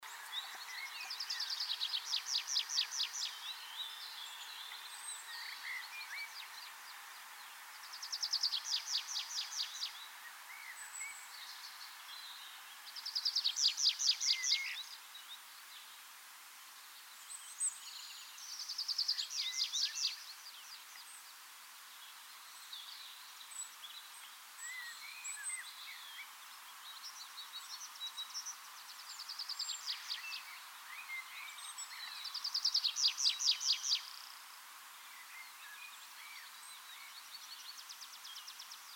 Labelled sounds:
Tree Pipit (Anthus trivialis)
- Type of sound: song
- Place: Haspelmoor, Oberbayern, Bayern, Germany
- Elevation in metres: 550
- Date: 2017-05-06 10:30